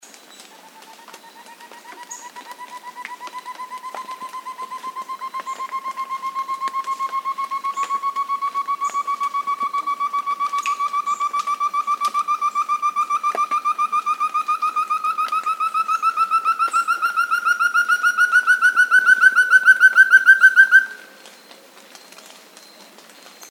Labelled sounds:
Cryptic Antthrush (Chamaeza meruloides)
- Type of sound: song
- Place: Itatiaia NP, RJ, Brazil
- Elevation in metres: 1150
- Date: 2005-05-24 09:00